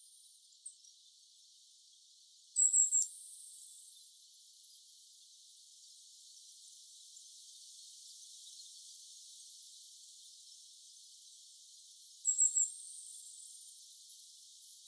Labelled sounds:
Golden-crowned Kinglet (Regulus satrapa)
- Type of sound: song